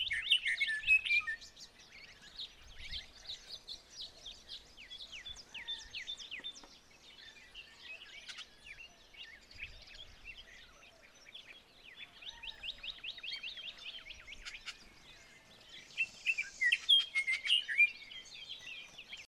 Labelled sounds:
Scott's Oriole (Icterus parisorum)